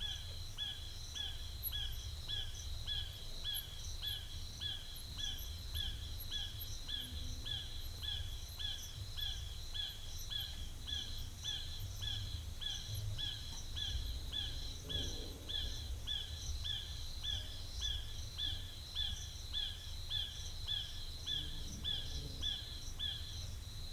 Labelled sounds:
Three-banded Courser (Rhinoptilus cinctus)